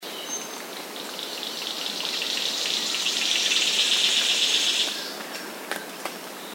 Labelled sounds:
King of Saxony Bird-of-paradise (Pteridophora alberti)
- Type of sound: song
- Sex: male
- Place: Tari Valley, Southern Highlands Province, Papua New Guinea
- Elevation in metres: 2480
- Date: 2007-06-27 09:05